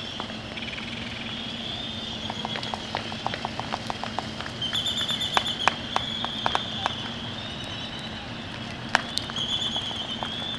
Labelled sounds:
Laysan Albatross (Phoebastria immutabilis)